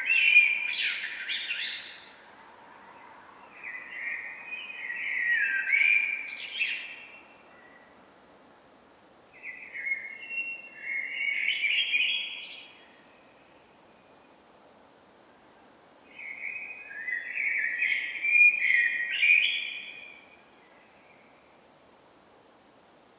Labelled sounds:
Common Blackbird (Turdus merula)